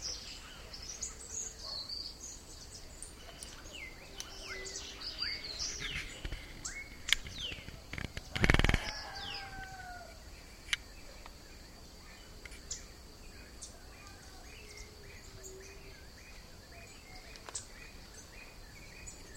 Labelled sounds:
Black-throated Green Warbler (Setophaga virens)
- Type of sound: song